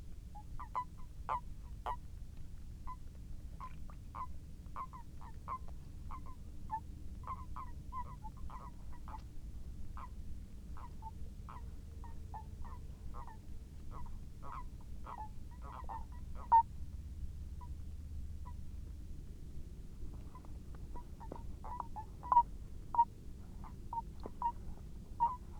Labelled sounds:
Common Toad (Bufo bufo)
- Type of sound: advertisement call